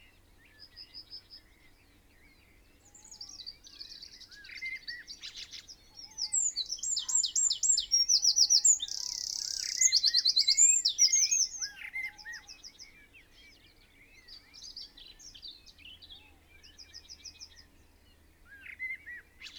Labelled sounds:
Eurasian Wren (Troglodytes troglodytes)
- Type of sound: song